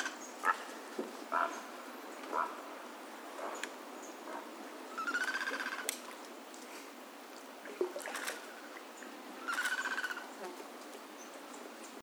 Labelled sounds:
Sunbittern (Eurypyga helias)
- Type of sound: call